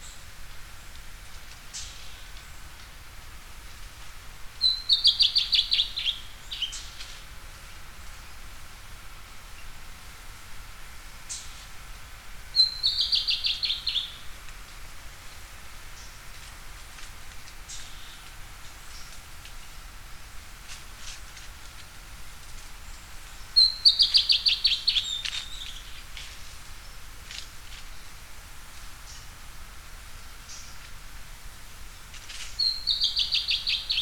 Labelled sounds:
Bertoni's Antbird (Drymophila rubricollis)
- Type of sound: song